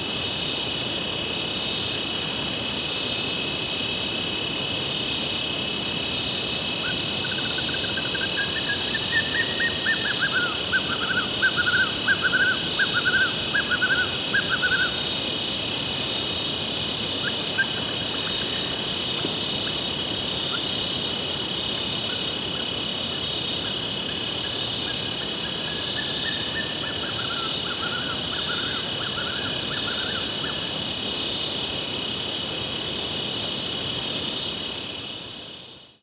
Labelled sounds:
Lyre-tailed Nightjar (Uropsalis lyra)